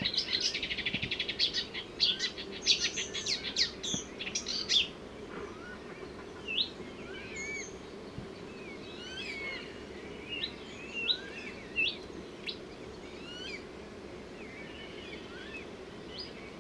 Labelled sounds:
Marsh Warbler (Acrocephalus palustris)
- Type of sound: song